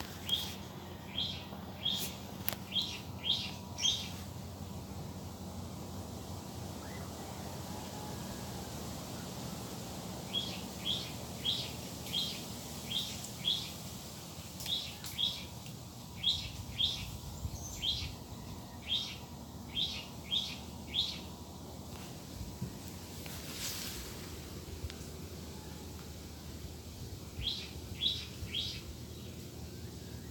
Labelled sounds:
Broad-billed Flycatcher (Myiagra ruficollis)
- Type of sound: call
- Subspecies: mimikae
- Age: adult
- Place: Nightcliff, Darwin Municipality, Northern Territory, Australia
- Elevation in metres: 10
- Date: 2021-10-09 13:47